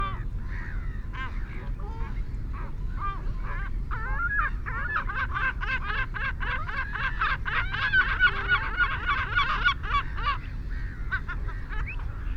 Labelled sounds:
Black-headed Gull (Chroicocephalus ridibundus)
- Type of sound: call, flight call
- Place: Suffolk Coastal District, Suffolk, England, United Kingdom
- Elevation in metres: 0
- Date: 2005-04-21 20:54